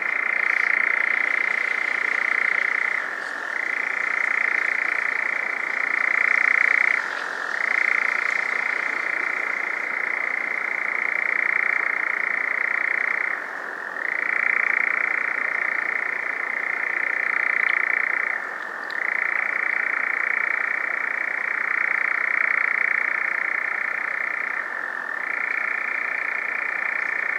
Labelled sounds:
European Nightjar (Caprimulgus europaeus)
- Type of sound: song